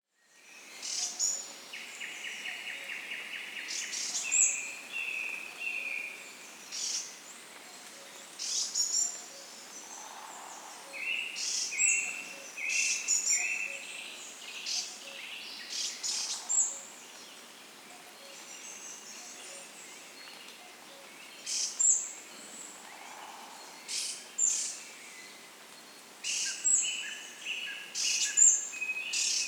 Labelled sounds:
Coal Tit (Periparus ater)
- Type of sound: call
- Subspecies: phaeonotus
- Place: Ziarat, Golestan Province, Iran
- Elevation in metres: 1200
- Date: 2022-04-26 12:20